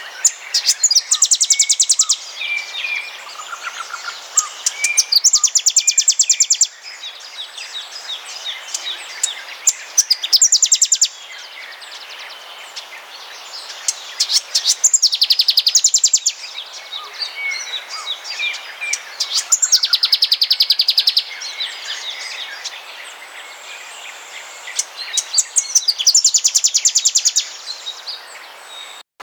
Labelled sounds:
Variable Sunbird (Cinnyris venustus)
- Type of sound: song